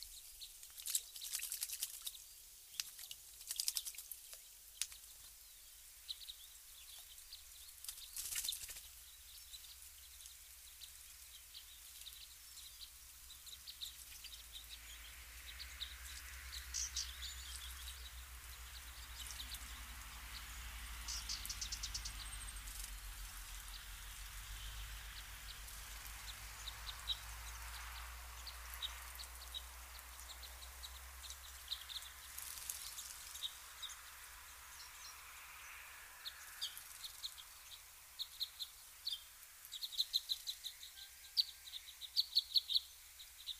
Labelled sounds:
Red Crossbill (Loxia curvirostra)